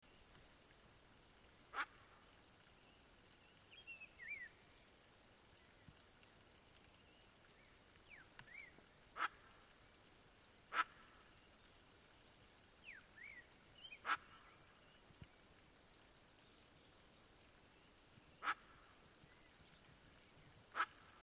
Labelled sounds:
White Eared Pheasant (Crossoptilon crossoptilon)
- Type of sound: call
- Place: Bei Mu-Ping area, Wolong-Balang Shan highway, Sichuan, China
- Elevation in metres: 3458
- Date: 2010-05-03 8:00